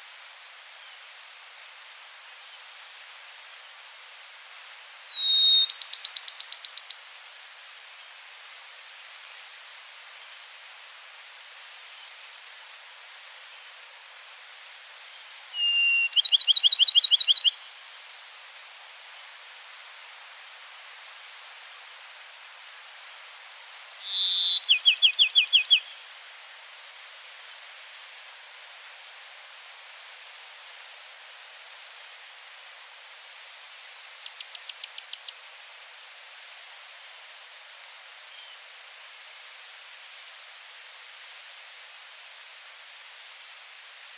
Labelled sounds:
Bachman's Sparrow (Peucaea aestivalis)
- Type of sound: song